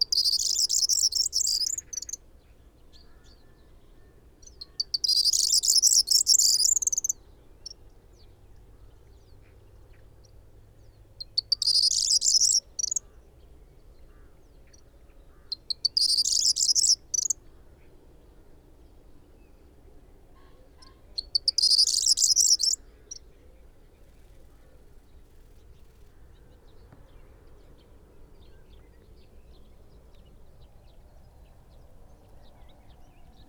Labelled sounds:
Corn Bunting (Emberiza calandra)
- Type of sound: song